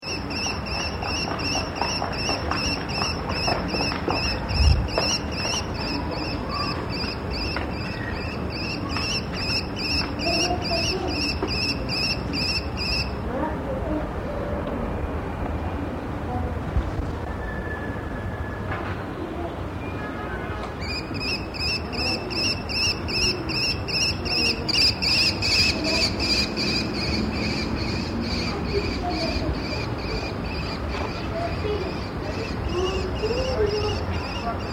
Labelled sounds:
American Kestrel (Falco sparverius)
- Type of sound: call
- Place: La Paz City, La Paz, Bolivia
- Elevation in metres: 3400
- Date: 1999-05-08 9:45
- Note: Young birds?